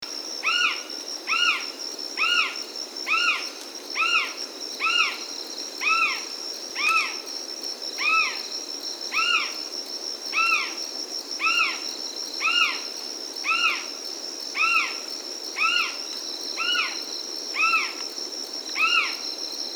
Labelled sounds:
Hodgson's Frogmouth (Batrachostomus hodgsoni)
- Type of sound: call
- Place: Mishmi Hills, nr Tawarigaon (1), Arunachal Pradesh, India
- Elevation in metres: 900
- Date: 2013-04-13 19:25
- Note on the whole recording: Bamboo-dominated secondary forest. Possibly the same bird as on XC156361, XC156362, but perhaps the mate of this individual